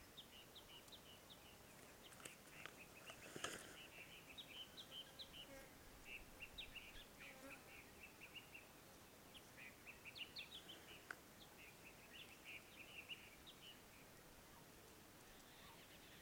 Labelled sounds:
Flavescent Bulbul (Pycnonotus flavescens)
- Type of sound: call
- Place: Washelao village, Phek, Nagaland, India
- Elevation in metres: 1800
- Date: 2016-04-02 05:20